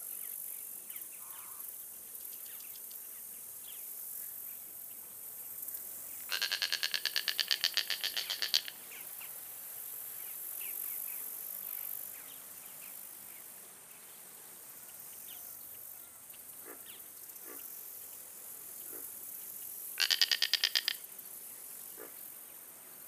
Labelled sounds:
Snail Kite (Rostrhamus sociabilis)